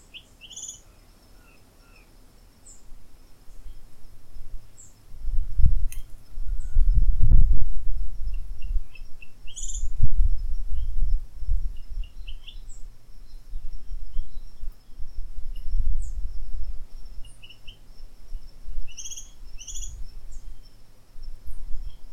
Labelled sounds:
Eared Pygmy Tyrant (Myiornis auricularis)
- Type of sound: song